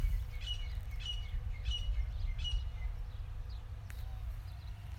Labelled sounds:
Grey Francolin (Ortygornis pondicerianus)
- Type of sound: song
- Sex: male
- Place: Al Sikak, Al Udayd, Eastern Province, Saudi Arabia
- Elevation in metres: 10
- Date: 2021-04-09 07:30
- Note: We noted over a dozen francolin in these border farms. It's very likely they hold more